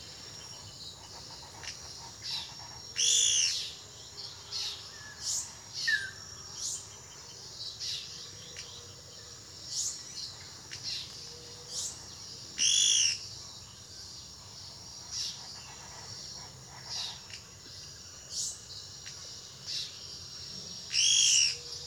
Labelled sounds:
Pale-eyed Pygmy Tyrant (Atalotriccus pilaris)
- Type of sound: song
- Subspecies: pilaris
- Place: Piedras, Tolima, Colombia
- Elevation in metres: 650
- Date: 2022-04-17 07:37